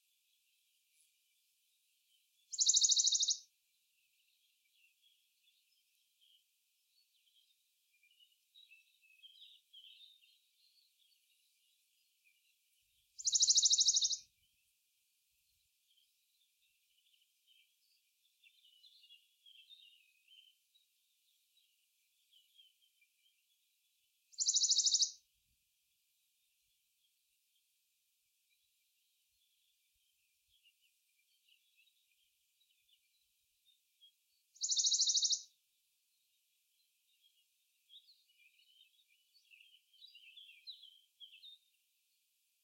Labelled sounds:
Western Bonelli's Warbler (Phylloscopus bonelli)
- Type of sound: song